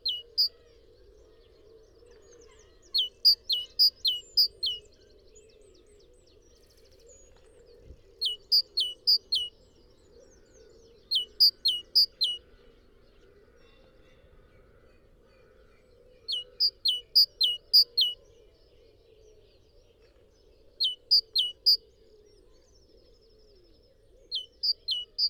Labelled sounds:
Great Tit (Parus major)
- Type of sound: song